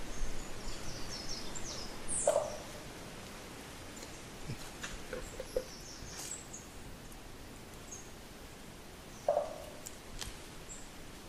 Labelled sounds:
Red-necked Woodpecker (Campephilus rubricollis)
- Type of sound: drumming
- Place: Yanayacu Biol. Stat., Cosanga, Provincia de Napo, Ecuador
- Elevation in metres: 2100
- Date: 2009-11-02 19:00
- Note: break is cut 1-2 sec